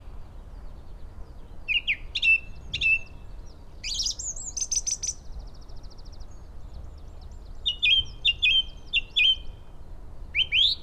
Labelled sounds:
Song Thrush (Turdus philomelos)
- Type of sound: song
- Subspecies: clarkei
- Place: Ryedale District (near West Lutton), North Yorkshire, England, United Kingdom
- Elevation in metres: 90
- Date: 2023-04-25 07:01